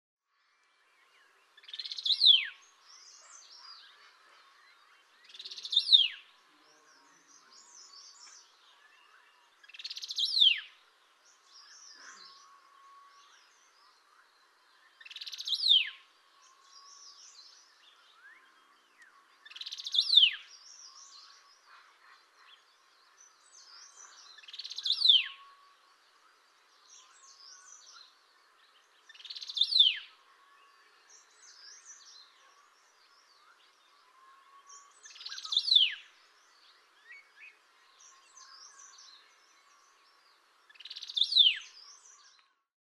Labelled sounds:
Streaked Laughingthrush (Trochalopteron lineatum)
- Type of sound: song
- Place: Pangot, Uttarakhand, India
- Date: 2019-04-12 06:00